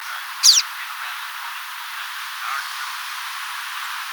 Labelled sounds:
Grey Warbler-Finch (Certhidea fusca)
- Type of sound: call
- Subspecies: cinerascens
- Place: Bahia Gardner, Española Island, Galápagos Islands, Ecuador
- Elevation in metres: 0
- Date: 2016-06-21 8:20